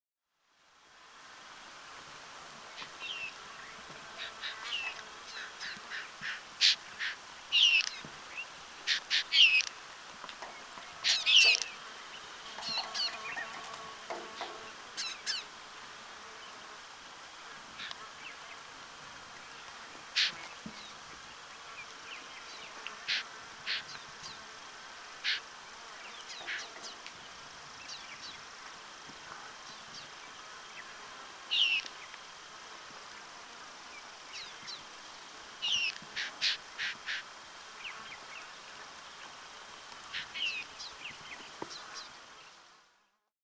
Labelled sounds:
Grey-rumped Swallow (Pseudhirundo griseopyga)
- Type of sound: call
- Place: Mutinondo Wilderness area, Northern Province, Zambia
- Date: 2016-09-13 17:00